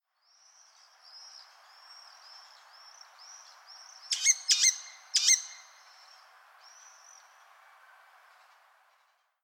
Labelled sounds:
Icterine Warbler (Hippolais icterina)
- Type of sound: call
- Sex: male
- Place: Stockholm, Stockholm Municipality, Stockholms län, Sweden
- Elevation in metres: 40
- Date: 2019-06-13 17:00